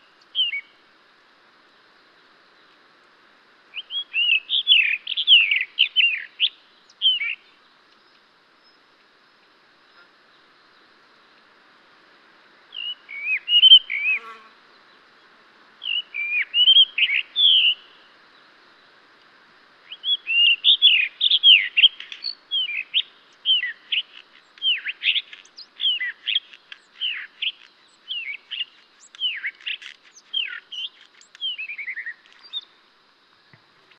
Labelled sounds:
Blue-capped Rock Thrush (Monticola cinclorhyncha)
- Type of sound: song